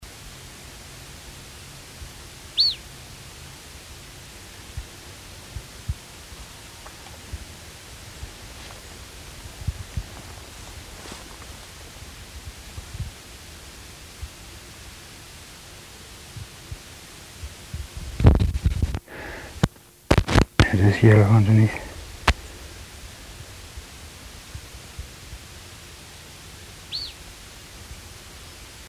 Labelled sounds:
Sierran Elaenia (Elaenia pallatangae)
- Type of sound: call
- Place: Azuay: upper Yunguilla Valley, Ecuador
- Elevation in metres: 1650
- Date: 2008-03-03 07:50